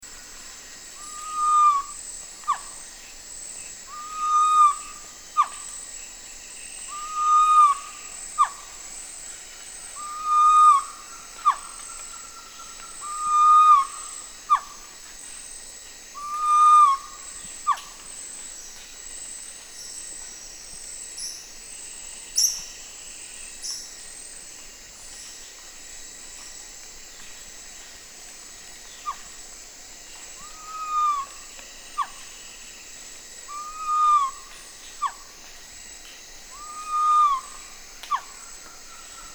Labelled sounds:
Pavonine Quetzal (Pharomachrus pavoninus)
- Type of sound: song
- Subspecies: pavoninus
- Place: Mitu, Vaupes, Colombia
- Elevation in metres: 190
- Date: 2011-06-10 08:30